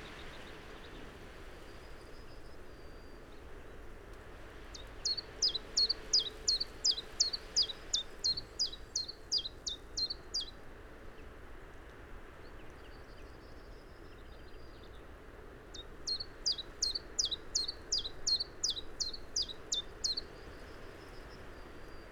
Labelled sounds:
Common Chiffchaff (Phylloscopus collybita)
- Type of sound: song